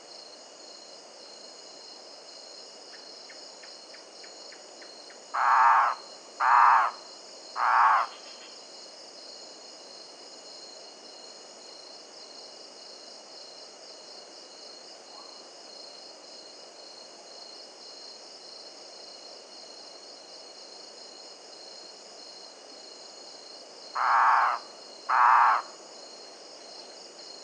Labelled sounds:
Sunda Frogmouth (Batrachostomus cornutus)
- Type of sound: call